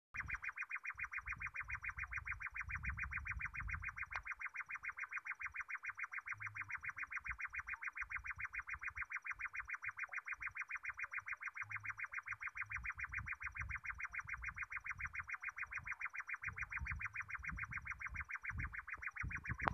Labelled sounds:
Slender-tailed Nightjar (Caprimulgus clarus)
- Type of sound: song
- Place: kwakilusu, oloitoktok, Kenya
- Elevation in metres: 1400
- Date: 2018-09-13 18:49